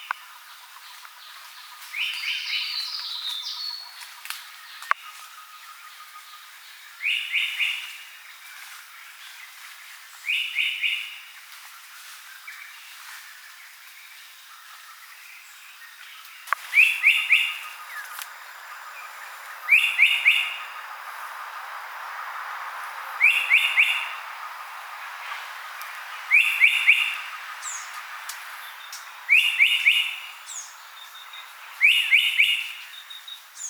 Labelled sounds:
Dusky Long-tailed Cuckoo (Cercococcyx mechowi)
- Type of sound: song